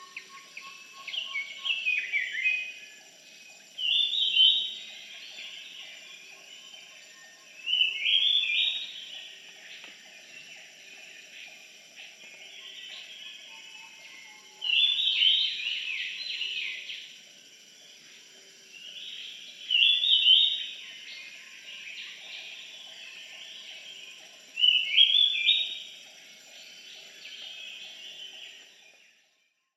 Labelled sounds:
White-chested Babbler (Pellorneum rostratum)
- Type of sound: song